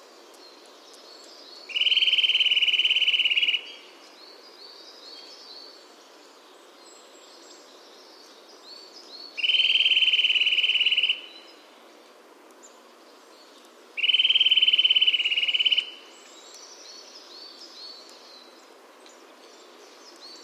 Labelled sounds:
Eurasian Nuthatch (Sitta europaea)
- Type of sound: song